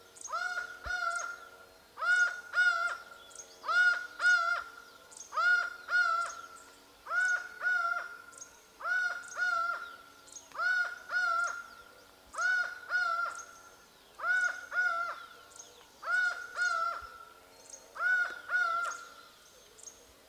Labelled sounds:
Laughing Falcon (Herpetotheres cachinnans)
- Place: Fusagasugá, Cundinamarca, Colombia
- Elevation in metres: 2200
- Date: 2023-03-04 12:00